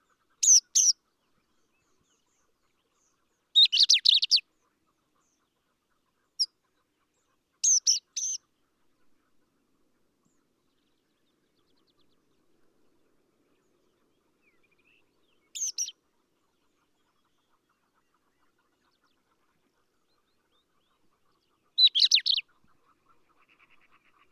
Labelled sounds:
Pied Wheatear (Oenanthe pleschanka)
- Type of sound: call, song
- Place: Tadzhyzaray, Kazakhstan
- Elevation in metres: 815
- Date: 2011-04-19 07:37